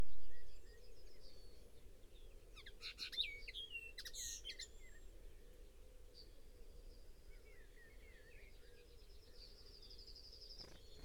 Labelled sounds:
Common Linnet (Linaria cannabina)
- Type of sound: song
- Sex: male
- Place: Ryedale District (near West Heslerton), North Yorkshire, England, United Kingdom
- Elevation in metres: 170
- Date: 2015-06-10 05:37